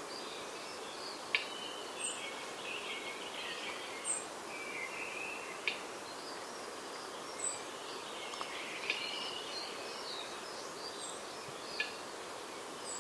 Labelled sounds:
Western Capercaillie (Tetrao urogallus)
- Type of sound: song